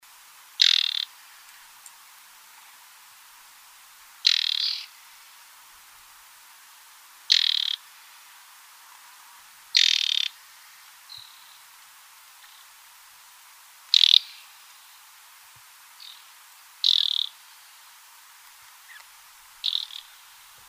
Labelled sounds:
Cactus Canastero (Pseudasthenes cactorum)
- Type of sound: call?
- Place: Lomas de Lachay, Lima, Peru
- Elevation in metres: 360
- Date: 2011-11-16